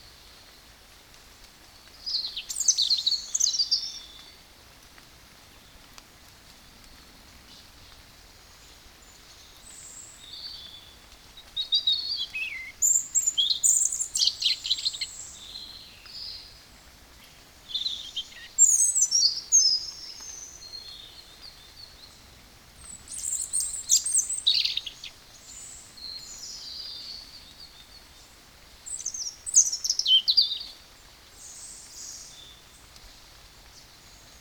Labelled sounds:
European Robin (Erithacus rubecula)
- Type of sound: song